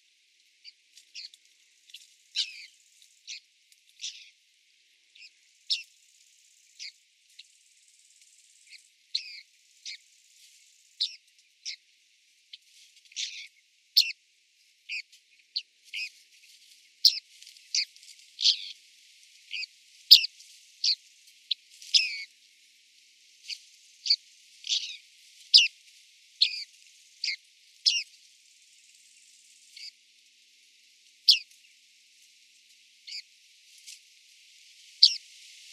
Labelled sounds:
Bearded Reedling (Panurus biarmicus)